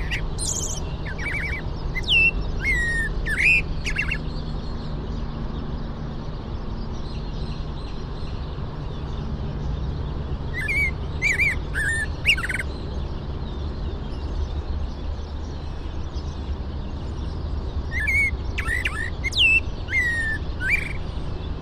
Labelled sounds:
Rufous-backed Thrush (Turdus rufopalliatus)
- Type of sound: song